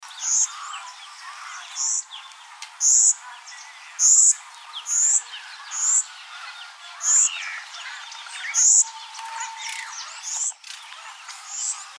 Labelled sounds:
Silverbird (Empidornis semipartitus)
- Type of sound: begging call
- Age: juvenile
- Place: Homa Bay, Nyanza, Kenya
- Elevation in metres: 1200
- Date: 2016-10-27 14:00
- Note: Recently fledged juvenile begging food from adults